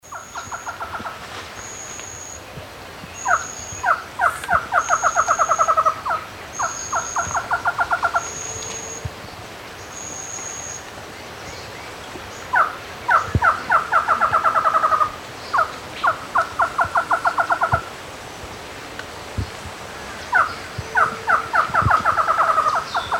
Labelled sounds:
Castelnau's Antshrike (Thamnophilus cryptoleucus)
- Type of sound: duet
- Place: Orellana: river island at Añangu, Ecuador
- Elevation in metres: 220
- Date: 1996-01-30